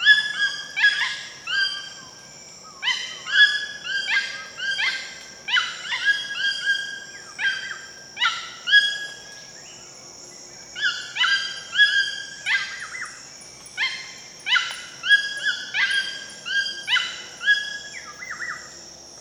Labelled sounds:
White-throated Toucan (Ramphastos tucanus)
- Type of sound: canto